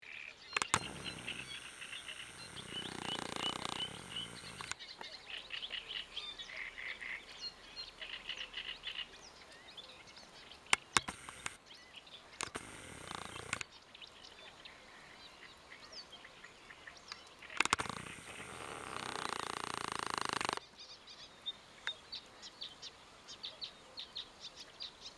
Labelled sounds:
Great Reed Warbler (Acrocephalus arundinaceus)
- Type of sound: song
- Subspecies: arundinaceus
- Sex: male
- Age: adult
- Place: Toky, Pidvolochys'kyi district, Ternopil's'ka oblast, Ukraine
- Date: 2021-05-23 19:40